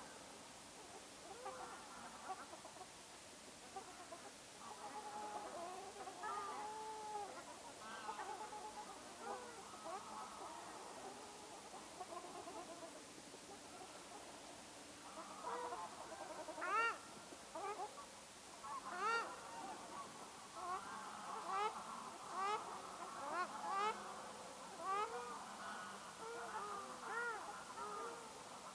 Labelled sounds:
Ruddy Shelduck (Tadorna ferruginea)
- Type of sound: call